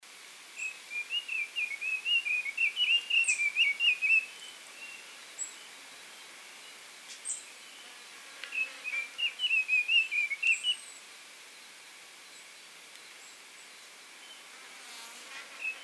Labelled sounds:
Blue-fronted Blue Flycatcher (Cyornis hoevelli)
- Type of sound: song
- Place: Wolo, Kolaka Regency, South East Sulawesi, Indonesia
- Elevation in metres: 2270
- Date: 2018-09-20 13:16